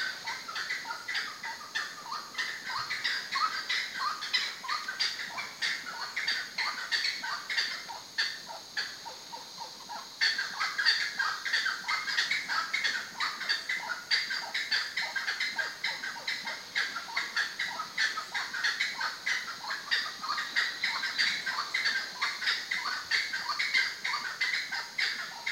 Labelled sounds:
Brown Wood Rail (Aramides wolfi)
- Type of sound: song